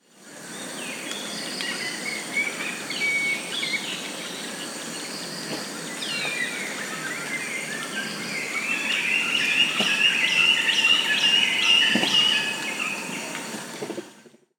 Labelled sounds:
Dusky Broadbill (Corydon sumatranus)
- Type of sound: call, song
- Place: Huai Kha Khaeng Wildlife Sanctuary, Amphoe Mae Poen, Chang Wat Nakhon Sawan, Thailand
- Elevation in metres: 220
- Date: 2014-12-08 17:00